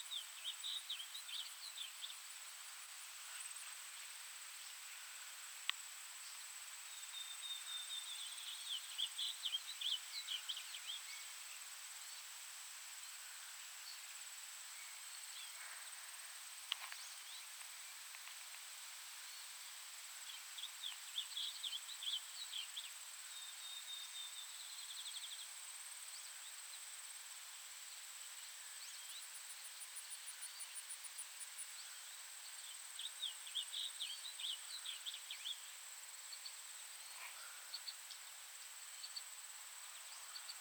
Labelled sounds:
Blue Grosbeak (Passerina caerulea)
- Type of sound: song